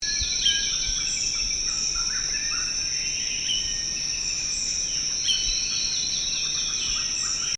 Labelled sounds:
Purple-headed Starling (Hylopsar purpureiceps)
- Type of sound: call
- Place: American University of Central Africa (AUCA), Equatorial Guinea
- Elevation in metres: 650
- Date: 2016-01-13 07:00
- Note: Sharp 'wink' calls from a bird in the canopy. eBird checklist